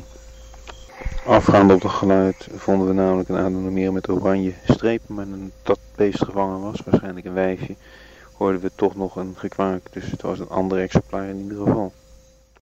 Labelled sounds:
Boana raniceps